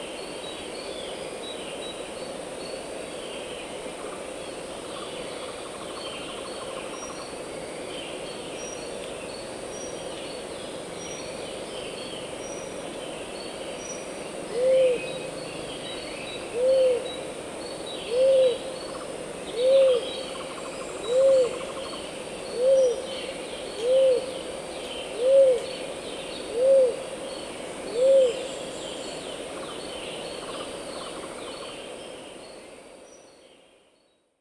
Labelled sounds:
Barred Cuckoo-Dove (Macropygia unchall)
- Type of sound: song